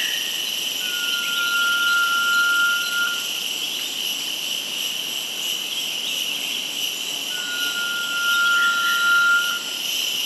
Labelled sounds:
Blue-banded Pitta (Erythropitta arquata)
- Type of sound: song